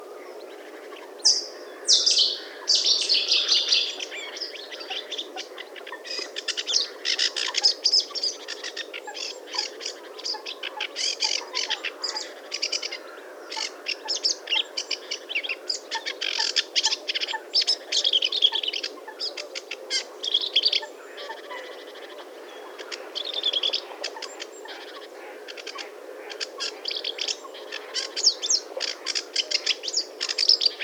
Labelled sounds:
Sedge Warbler (Acrocephalus schoenobaenus)
- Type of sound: call, song
- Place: Arles, Bouches-du-Rhône, Provence-Alpes-Côte d'Azur, France
- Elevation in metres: 0
- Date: 2021-03-28 08:00